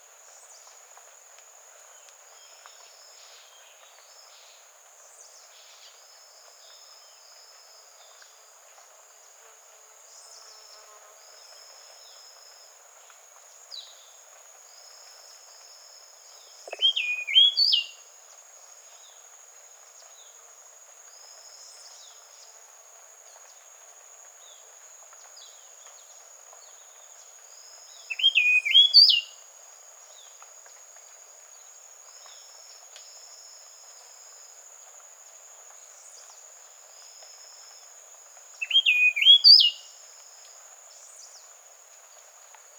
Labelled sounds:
White-breasted Wood Wren (Henicorhina leucosticta)
- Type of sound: song